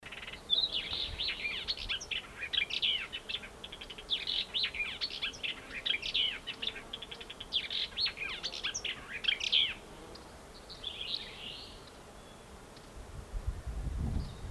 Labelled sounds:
Upcher's Warbler (Hippolais languida)
- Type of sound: song
- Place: Near Agarak, Armenia
- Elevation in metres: 750
- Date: 2019-05-09 09:00